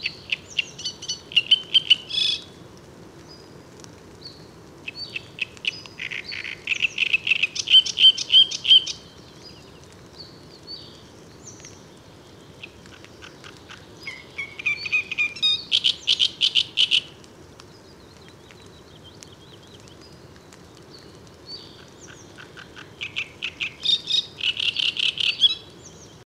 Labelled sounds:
Great Reed Warbler (Acrocephalus arundinaceus)
- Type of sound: song